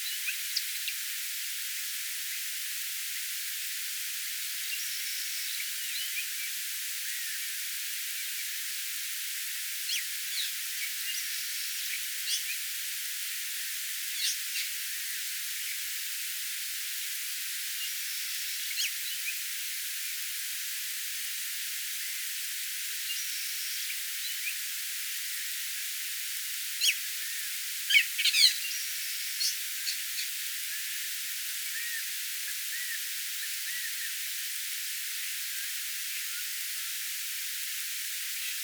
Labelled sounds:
Austral Blackbird (Curaeus curaeus)
- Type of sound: song